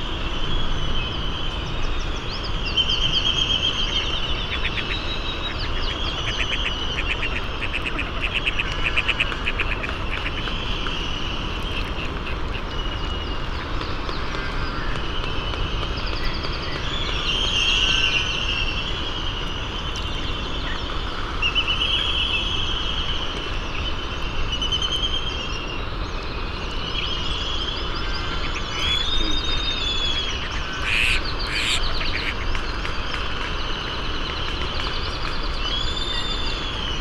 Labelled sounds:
Laysan Duck (Anas laysanensis)
- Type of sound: call